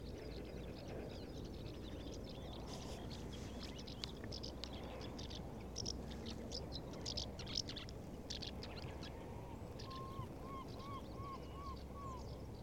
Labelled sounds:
Common House Martin (Delichon urbicum)
- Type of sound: flight call, song
- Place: Ireland (near Ballycotton), Cork, County Cork, Ireland
- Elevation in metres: 20
- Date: 2020-06-18 16:30